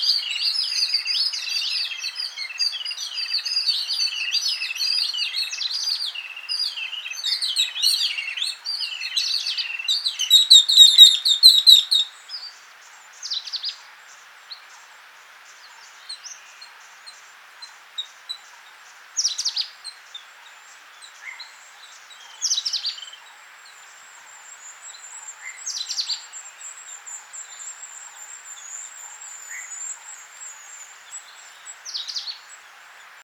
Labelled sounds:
Yellow-billed Babbler (Argya affinis)